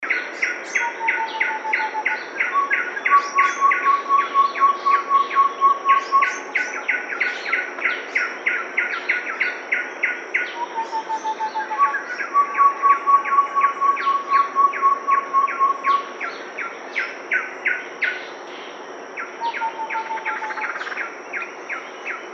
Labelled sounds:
Black-throated Babbler (Stachyris nigricollis)
- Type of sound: song
- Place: Taman Negara, Pahang, Malaysia
- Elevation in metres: 100
- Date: 2014-03-23 07:55